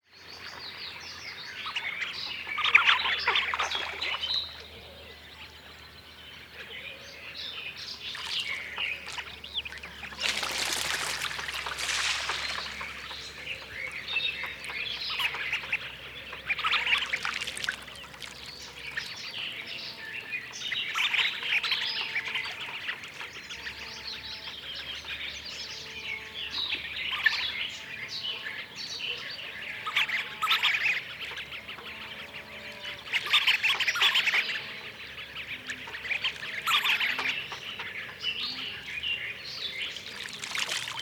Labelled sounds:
Tufted Duck (Aythya fuligula)
- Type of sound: call
- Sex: male
- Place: Northumberland, England, United Kingdom
- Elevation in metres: 190
- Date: 1995-05-21 07:00
- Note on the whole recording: courtship display small group